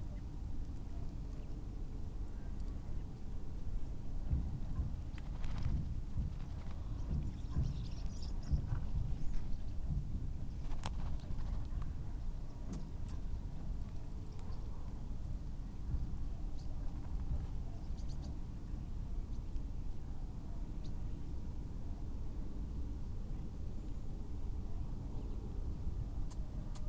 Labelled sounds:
Common Starling (Sturnus vulgaris)